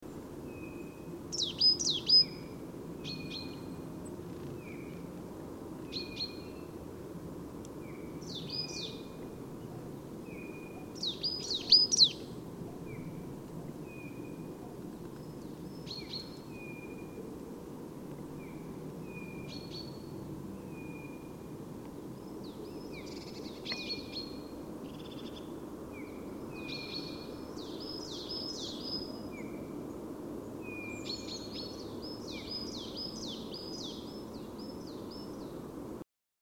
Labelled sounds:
Eurasian Bullfinch (Pyrrhula pyrrhula)
- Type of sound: call
- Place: Saint-Martin-d'Uriage, Isère, Auvergne-Rhône-Alpes, France
- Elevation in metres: 1100
- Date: 2018-12-30 08:30
- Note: Bouvreuil pivoine bien caché dans la forêt d'épicéa